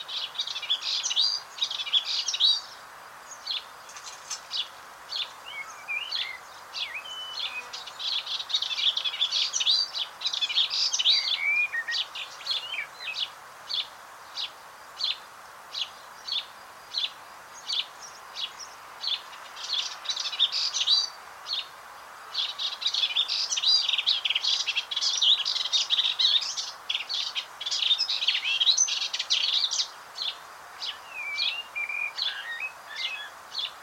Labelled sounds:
Melodious Warbler (Hippolais polyglotta)
- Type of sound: song